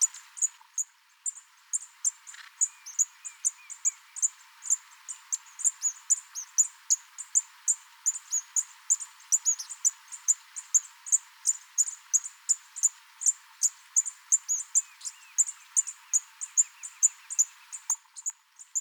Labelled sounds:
Green-crowned Plovercrest (Stephanoxis lalandi)
- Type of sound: lekking